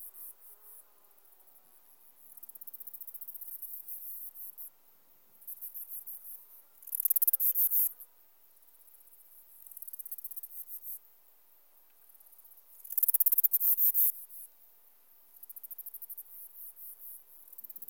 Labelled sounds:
Neocallicrania selligera
- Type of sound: calling song